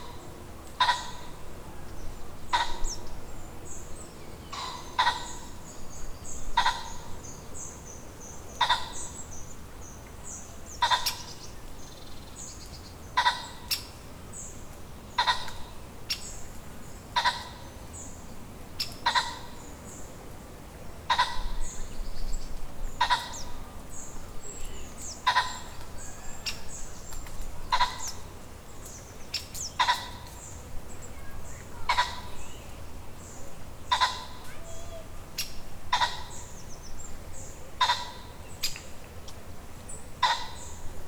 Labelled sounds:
Common Pheasant (Phasianus colchicus)
- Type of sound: call